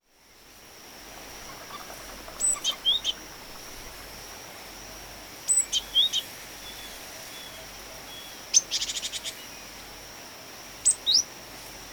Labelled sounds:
Great Tit (Parus major)
- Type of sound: song
- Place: Marjal dels Moros (Sagunt), Valencia, Comunidad Valenciana, Spain
- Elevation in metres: 0
- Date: 2020-06-17 21:14